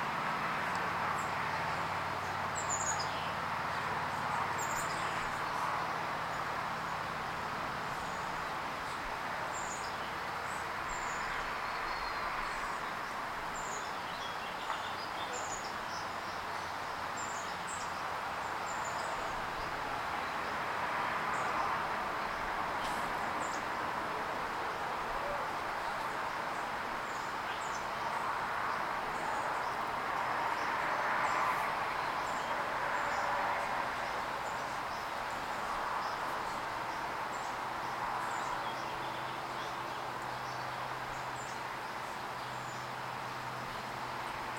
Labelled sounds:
Carolina Chickadee (Poecile carolinensis)